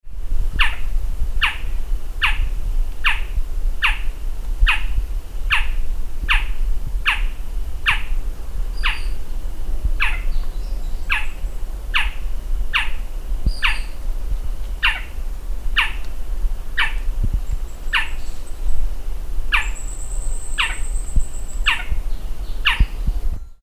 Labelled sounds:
Rufous-vented Tapaculo (Scytalopus femoralis)
- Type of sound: song?
- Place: Abra Patricia, Amazonas, Peru
- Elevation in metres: 2300
- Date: 2010-11-25 8:25
- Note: After playback. Seen, but ID by voice